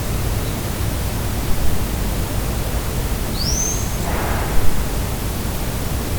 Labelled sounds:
Common Swift (Apus apus)
- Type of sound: call, nocturnal flight call
- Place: Amersfoort, Amersfoort, Utrecht, Netherlands
- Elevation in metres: 10
- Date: 2020-05-02 02:25
- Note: Night recording in garden. Apus apus calling in the middle of the night